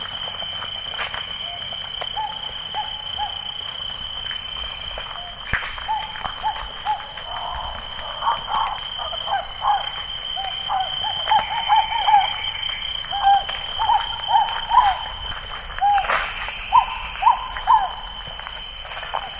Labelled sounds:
Luzon Hawk-Owl (Ninox philippensis)
- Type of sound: call, song
- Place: Subic Bay, Bataan, Central Luzon, Philippines
- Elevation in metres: 160
- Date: 2016-02-19 19:00